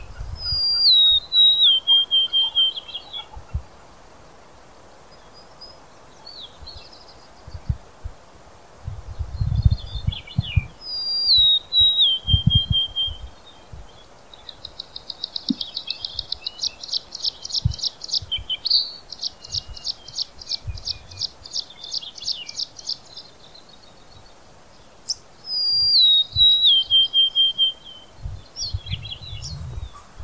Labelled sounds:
Golden-crowned Sparrow (Zonotrichia atricapilla)
- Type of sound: song
- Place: Salmon Lake, Nome Census Area, Alaska, United States
- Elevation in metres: 140
- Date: 2017-06-03 07:00